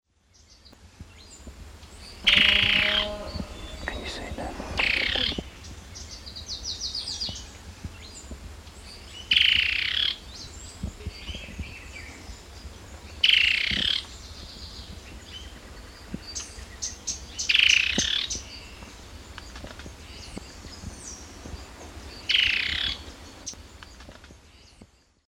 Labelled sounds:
Grey-headed Antbird (Ampelornis griseiceps)
- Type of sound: song
- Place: Loja: Bosque de Hanne, 2 km WSW Utuana, Ecuador
- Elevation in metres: 2400